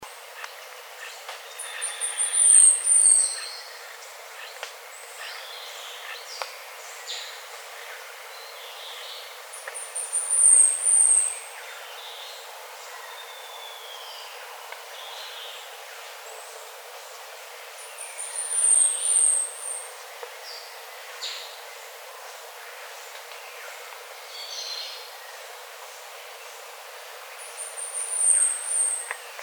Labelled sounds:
Pectoral Sparrow (Arremon taciturnus)
- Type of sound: song
- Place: Serra dos Caiabis, Alta Floresta - MT, Brazil
- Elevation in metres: 300
- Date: 2006-07-15